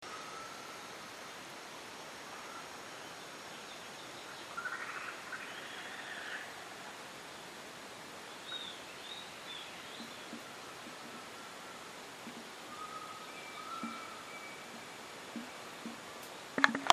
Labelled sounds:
Ringed Woodpecker (Celeus torquatus)
- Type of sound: song
- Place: Porto Estrela, Mato Grosso Aproximadamente, Brazil
- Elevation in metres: 270
- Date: 2017-07-05 06:00